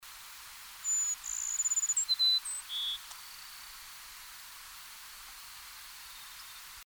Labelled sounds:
Cassin's Sparrow (Peucaea cassinii)
- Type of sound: song
- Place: Bonita Canyon, Chiricahua NM, Arizona, United States
- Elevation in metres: 1600
- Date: 2016-08-16 06:00